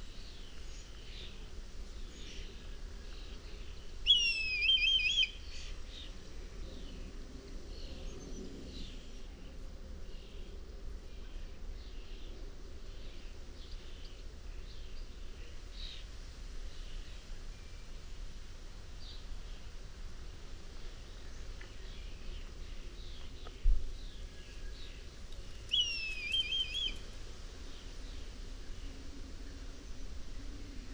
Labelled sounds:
Red Kite (Milvus milvus)
- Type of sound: call, flight call
- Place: Copper Lane, Meath, County Meath, Ireland
- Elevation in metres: 90
- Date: 2023-05-30 08:00